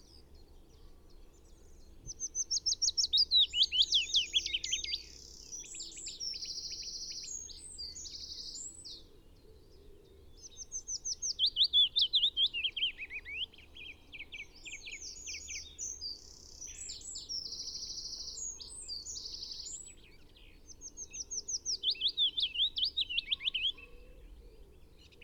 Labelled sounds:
Willow Warbler (Phylloscopus trochilus)
- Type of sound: song